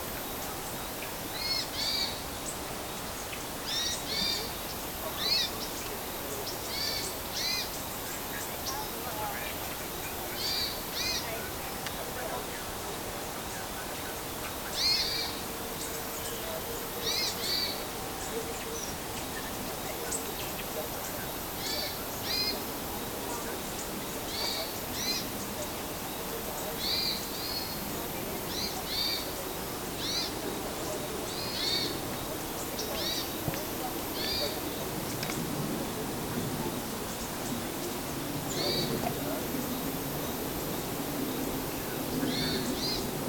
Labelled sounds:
Hermit Thrush (Catharus guttatus)
- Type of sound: call